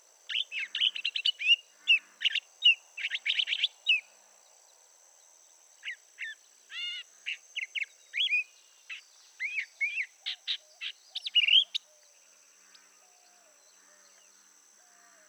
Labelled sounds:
Crissal Thrasher (Toxostoma crissale)